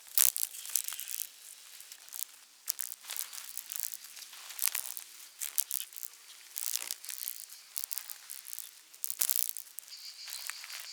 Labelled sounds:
Calephorus compressicornis
- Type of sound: flight song
- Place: Arrondissement d'Istres (near Saint-Chamas), Bouches-du-Rhone, Provence-Alpes-Côte d'Azur, France
- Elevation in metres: 0
- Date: 2022-07-28 17:00